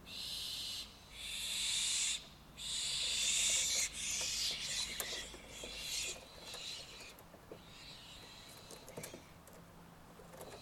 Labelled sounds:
Western Barn Owl (Tyto alba)